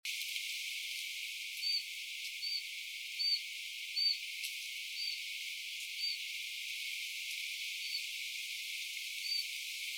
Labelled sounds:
Common Redstart (Phoenicurus phoenicurus)
- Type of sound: call
- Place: Rubha Thairbeirt, Ros an Ear, Na Gaidhealtachd, Scotland, United Kingdom
- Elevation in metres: 10
- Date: 2020-10-04 14:30
- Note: "Heed" call of a migrant in a garden. Band filtered to remove wind noise and amplified as it was a quiet recording from a mobile phone